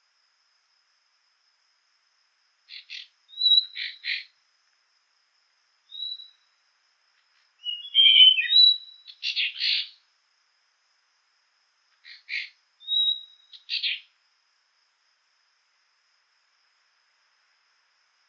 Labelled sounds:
White-crowned Robin-Chat (Cossypha albicapillus)
- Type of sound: song